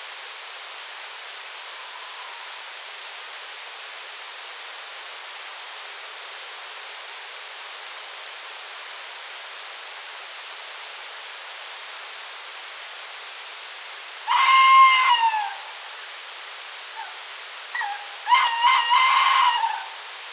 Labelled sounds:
Tawny Owl (Strix aluco)
- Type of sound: song